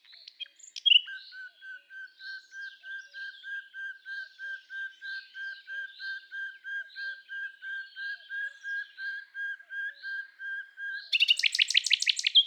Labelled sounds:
Common Nightingale (Luscinia megarhynchos)
- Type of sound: song
- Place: Forêt Domaniale des Trois Pignons (near Arbonne-la-Forêt), Seine-et-Marne, Île-de-France, France
- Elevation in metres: 70
- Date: 2019-05-19 07:00